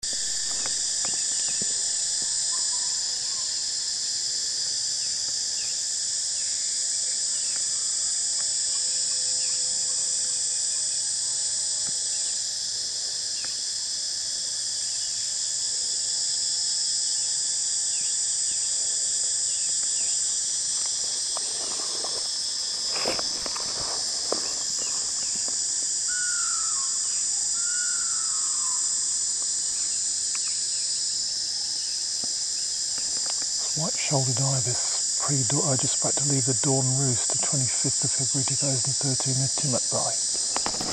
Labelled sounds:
White-shouldered Ibis (Pseudibis davisoni)
- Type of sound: call
- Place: Tmat Boey, Preah Vihear Province, Cambodia
- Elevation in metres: 70
- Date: 2013-02-25 05:30
- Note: 10 White-shouldered Ibis at roost with one Woolly-necked Stork, gradually departing, these two birds called as they took off with a slight gap in the cicada noise!